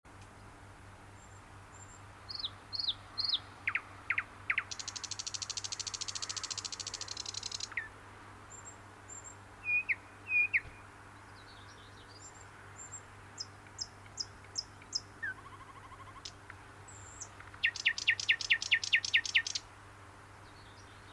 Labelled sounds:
Thrush Nightingale (Luscinia luscinia)
- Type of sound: song
- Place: Flevocentrale, Lelystad, Netherlands
- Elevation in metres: -3
- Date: 2005-05-21 20:00